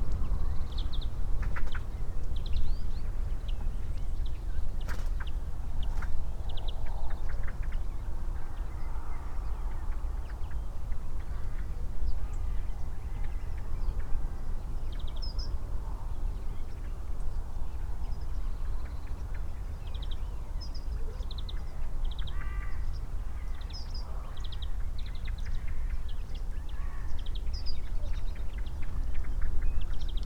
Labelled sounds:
Common Blackbird (Turdus merula)